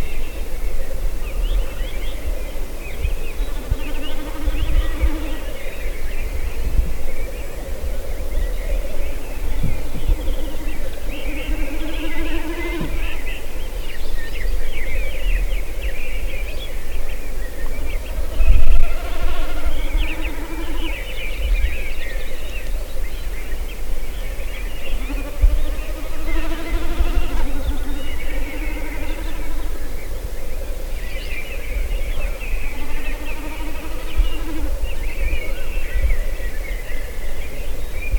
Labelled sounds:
Common Snipe (Gallinago gallinago)
- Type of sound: song